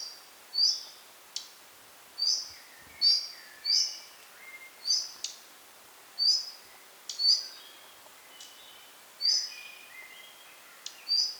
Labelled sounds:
Semicollared Flycatcher (Ficedula semitorquata)